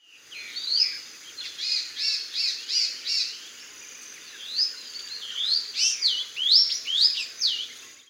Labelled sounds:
Rufous-banded Honeyeater (Conopophila albogularis)
- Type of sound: call, song
- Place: Middle Point, Northern Territory, Australia
- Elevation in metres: 20
- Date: 2012-10-25 08:30